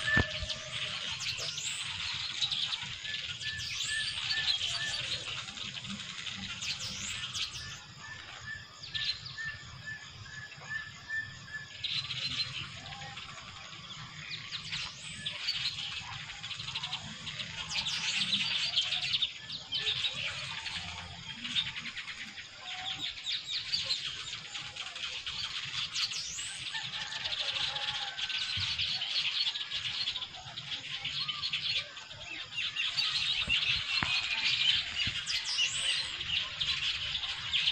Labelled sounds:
Village Weaver (Ploceus cucullatus)
- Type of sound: song